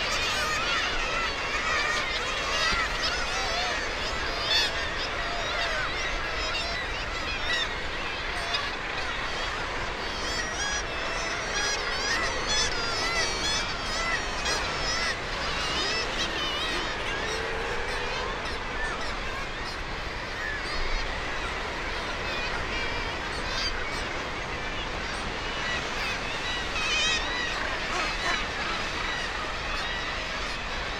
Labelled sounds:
Black-legged Kittiwake (Rissa tridactyla)